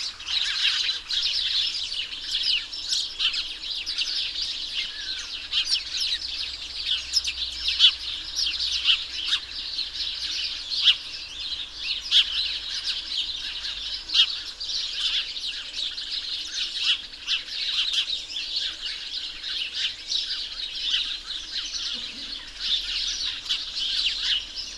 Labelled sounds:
House Sparrow (Passer domesticus)